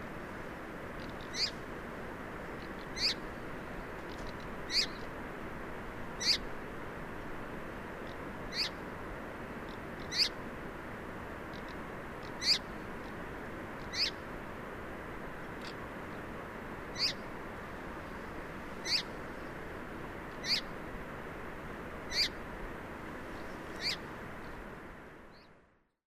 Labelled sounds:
Red-mantled Rosefinch (Carpodacus rhodochlamys)
- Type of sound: call